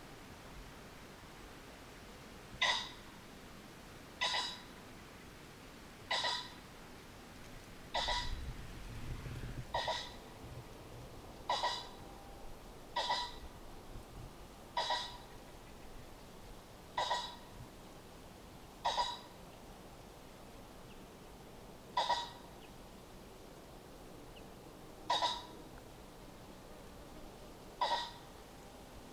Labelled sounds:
Common Pheasant (Phasianus colchicus)